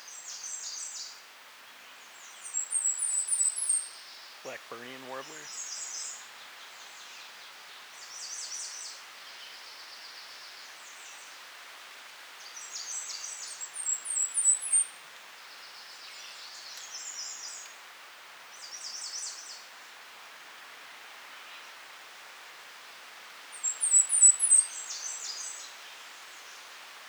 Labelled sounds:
Blackburnian Warbler (Setophaga fusca)
- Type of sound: song
- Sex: male
- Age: adult
- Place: Shenandoah NP, Lewis Mountain Campground, Page County, Virginia, United States
- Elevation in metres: 1100
- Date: 2023-05-19 13:37